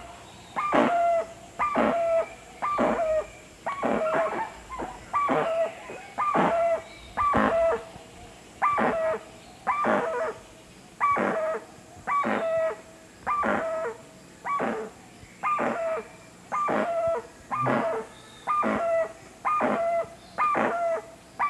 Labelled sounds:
Spix's Guan (Penelope jacquacu)
- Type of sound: call